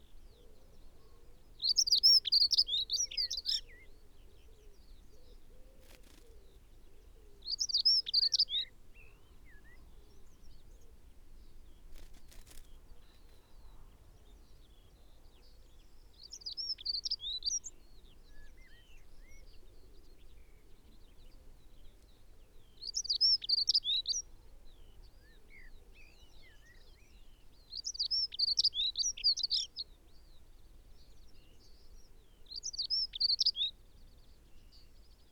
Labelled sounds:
Dunnock (Prunella modularis)
- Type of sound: song